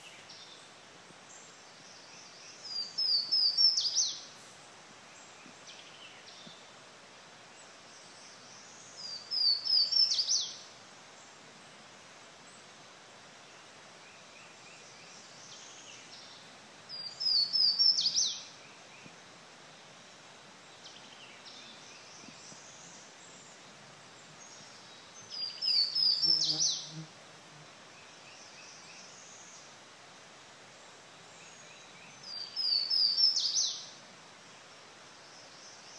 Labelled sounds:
Swainson's Warbler (Limnothlypis swainsonii)
- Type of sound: song
- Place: Cedar Falls County Park, Greenville County, South Carolina, United States
- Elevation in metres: 200
- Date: 2014-06-05 06:38
- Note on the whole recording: Bird singing from understory of mostly deciduous forest adjacent to the Reedy River. Bird approached to within about 30 feet of my location and was singing from a low limb approx. 6 feet off the ground. Recorded as iPhone voice memo (.m4a) and converted to .mp3